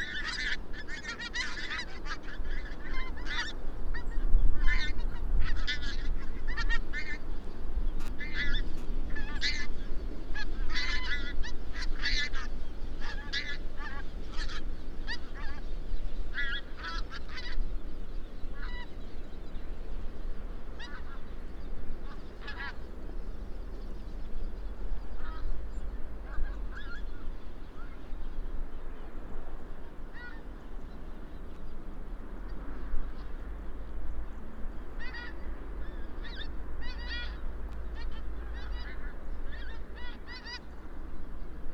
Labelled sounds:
Pink-footed Goose (Anser brachyrhynchus)